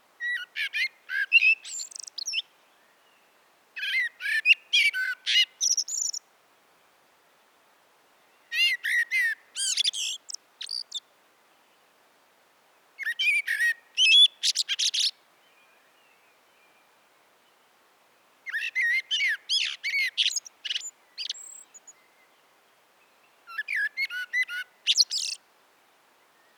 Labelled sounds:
Common Blackbird (Turdus merula)
- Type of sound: song